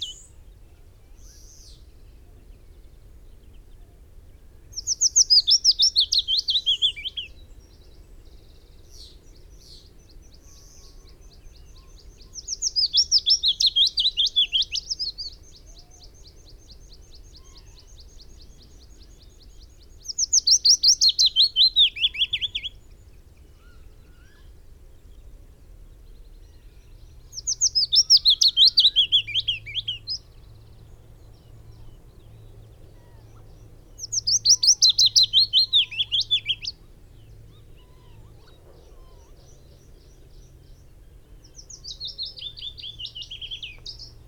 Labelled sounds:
Willow Warbler (Phylloscopus trochilus)
- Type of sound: song